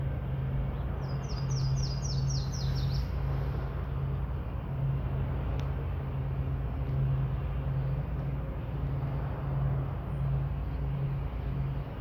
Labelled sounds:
Yellow-throated Warbler (Setophaga dominica)
- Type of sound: song
- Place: Bethlehem, Northampton County, Pennsylvania, United States
- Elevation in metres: 90
- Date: 2021-04-23 09:45
- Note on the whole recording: Bird well seen, actively foraging about 5 meters off ground, in woodland edge next to cemetery, near long stretch of large American Sycamore trees. Second individual was nearby as well and had previously sung. Removed a few seconds of loud white noise from recordist movement, left space mid recording